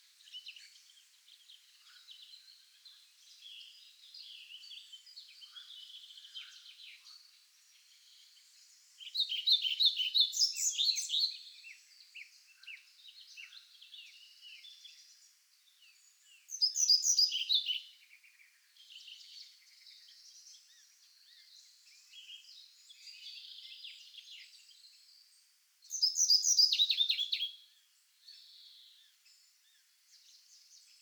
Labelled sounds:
European Pied Flycatcher (Ficedula hypoleuca)
- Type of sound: song